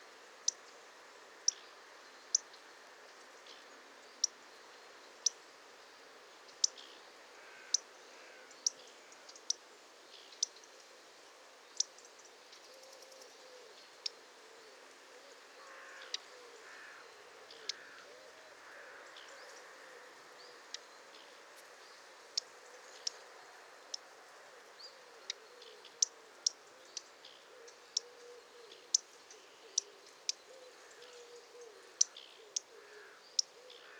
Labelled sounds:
Common Grasshopper Warbler (Locustella naevia)